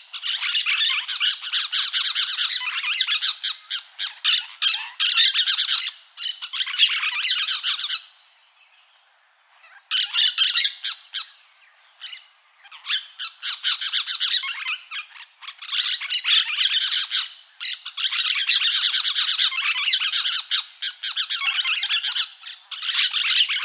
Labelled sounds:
Grey-cheeked Parakeet (Brotogeris pyrrhoptera)
- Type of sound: call